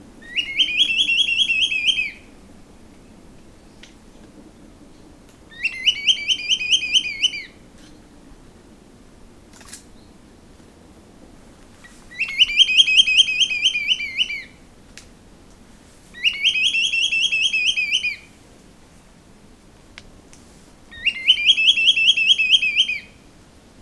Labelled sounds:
Bright-rumped Attila (Attila spadiceus)
- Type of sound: call
- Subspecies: cozumelae
- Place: Cozumel Island, Mexico
- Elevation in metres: 10
- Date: 2013-12-01 06:24